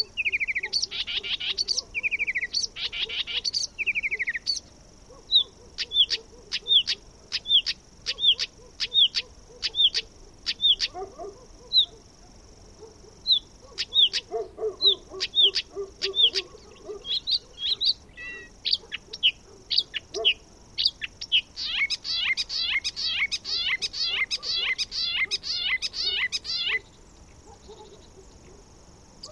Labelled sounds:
Blyth's Reed Warbler (Acrocephalus dumetorum)
- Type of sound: song